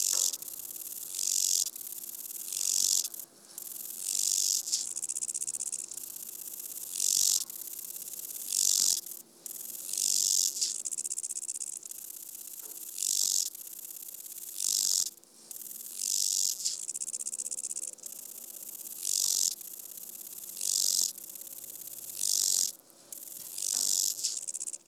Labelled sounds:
Lesser Marsh Grasshopper (Chorthippus albomarginatus)
- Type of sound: courtship song